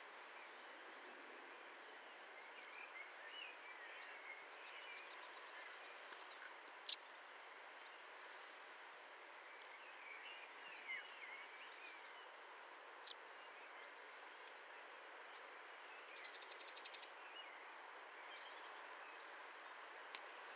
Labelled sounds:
Tree Pipit (Anthus trivialis)